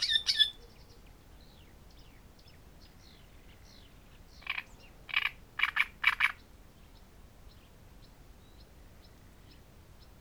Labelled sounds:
Great Reed Warbler (Acrocephalus arundinaceus)
- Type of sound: song